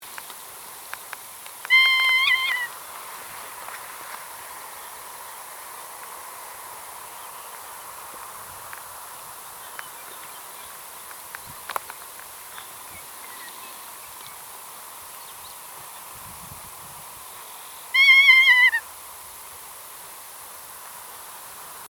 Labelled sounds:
Ferruginous Hawk (Buteo regalis)
- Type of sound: call, flight call
- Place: Chicken Creek, Pine Forest Range, Humboldt County, Nevada, United States
- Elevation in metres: 2100
- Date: 2020-07-07 07:30
- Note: About 30m away soaring over sagebrush steppe